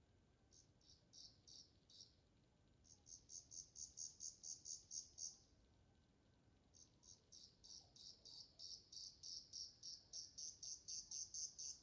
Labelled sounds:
Cyprus Wheatear (Oenanthe cypriaca)
- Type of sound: song